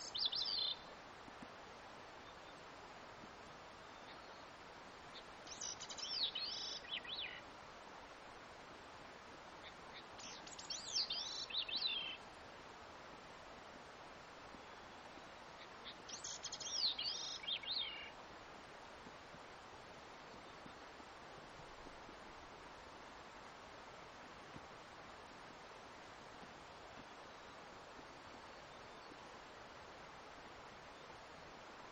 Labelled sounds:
Grey-cheeked Thrush (Catharus minimus)
- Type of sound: song